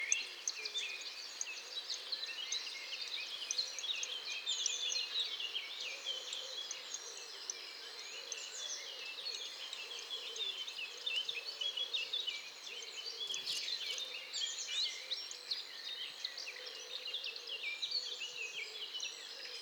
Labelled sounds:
Common Grasshopper Warbler (Locustella naevia)
- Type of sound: "pik" call, alarm call, call
- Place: Gif-sur-Yvette, Essonne, Île-de-France, France
- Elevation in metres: 70
- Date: 2020-06-20 05:00